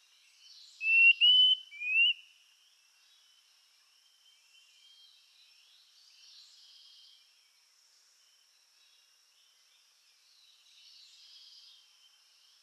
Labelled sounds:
Greater Pewee (Contopus pertinax)